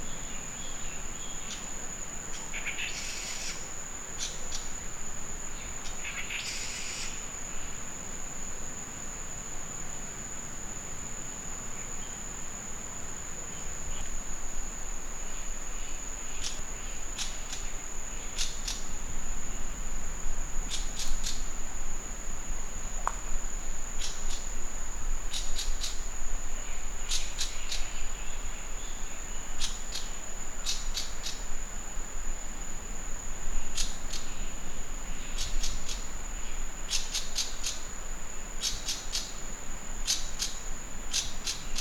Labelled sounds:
Rarotonga Monarch (Pomarea dimidiata)